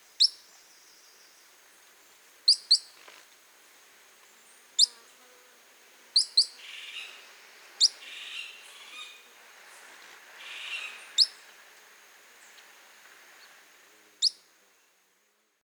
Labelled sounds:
Short-tailed Pygmy Tyrant (Myiornis ecaudatus)
- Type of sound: call